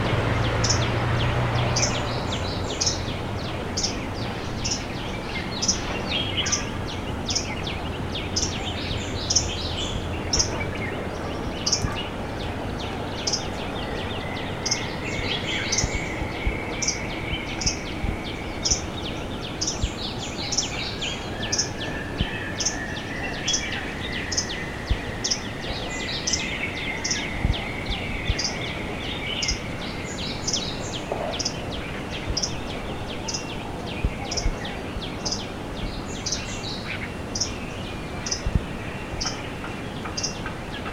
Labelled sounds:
Arctic Warbler (Phylloscopus borealis)
- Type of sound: call
- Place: Jardine's Lookout, Hong Kong, China
- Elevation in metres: 220
- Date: 2017-05-18 10:00